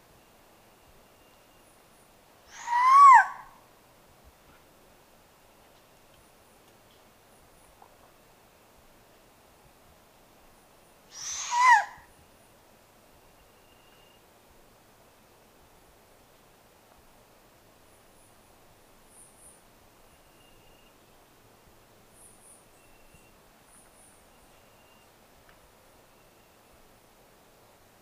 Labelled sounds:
Black-banded Owl (Strix huhula)
- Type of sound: call